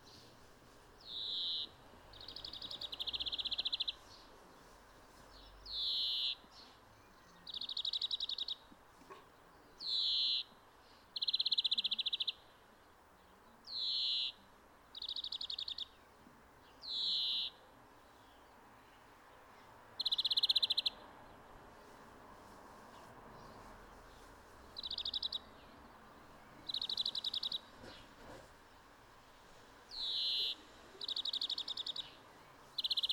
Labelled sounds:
European Greenfinch (Chloris chloris)
- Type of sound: song